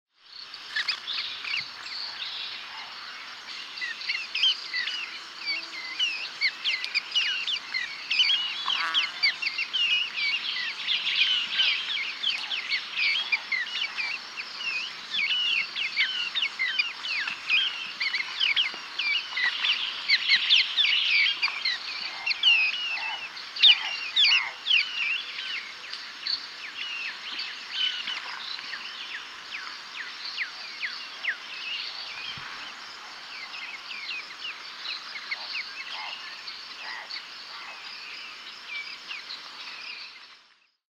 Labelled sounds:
South Pare White-eye (Zosterops winifredae)
- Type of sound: call
- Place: South Pare mountains, Kilimanjaro, Tanzania
- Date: 2019-10-31 15:30
- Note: Call and song